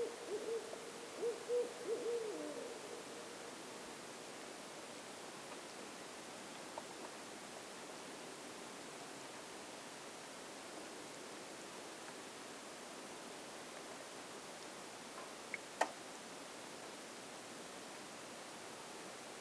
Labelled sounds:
Barred Owl (Strix varia)
- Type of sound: song